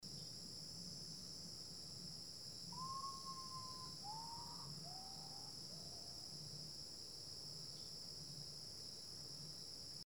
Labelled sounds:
Common Potoo (Nyctibius griseus)
- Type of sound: dawn song
- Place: San Anselmo, Departamento Colón, Entre Ríos, Argentina
- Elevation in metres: 10
- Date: 2020-11-22 21:30